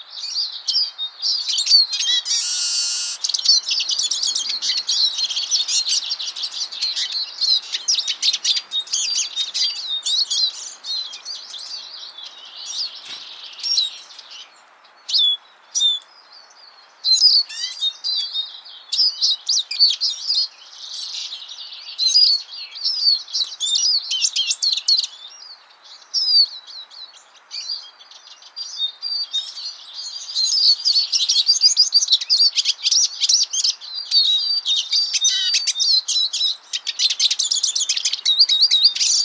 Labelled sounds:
Eurasian Siskin (Spinus spinus)